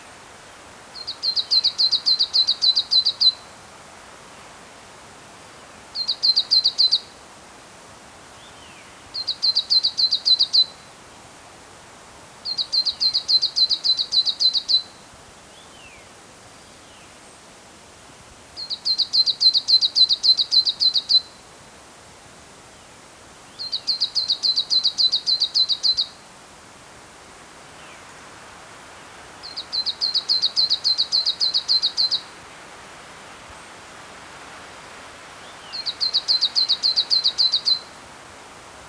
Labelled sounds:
Coal Tit (Periparus ater)
- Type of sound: song
- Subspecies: ptilosus
- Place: Alishan National Forest Recreation Area, Chiayi County, Taiwan Province, Taiwan
- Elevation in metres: 2300
- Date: 1983-04-10 12:50
- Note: One in treetops in tall conifer forest on Chu Shan, at 2450m